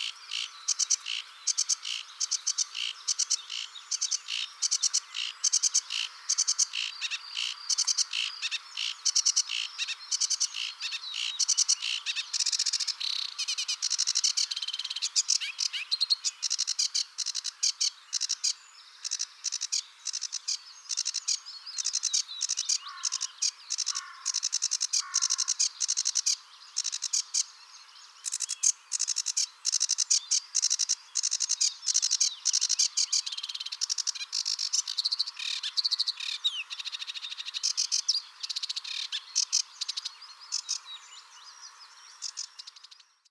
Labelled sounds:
Sedge Warbler (Acrocephalus schoenobaenus)
- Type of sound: song